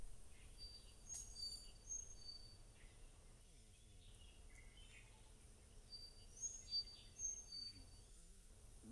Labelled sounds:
Forest Wagtail (Dendronanthus indicus)
- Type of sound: song
- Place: Shanghai, Shanghai, China
- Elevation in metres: 0
- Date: 2023-05-18 08:51